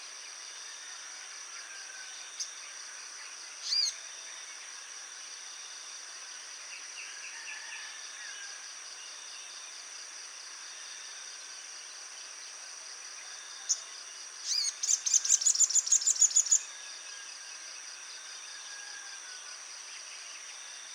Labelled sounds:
Olive-backed Sunbird (Cinnyris jugularis)
- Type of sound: song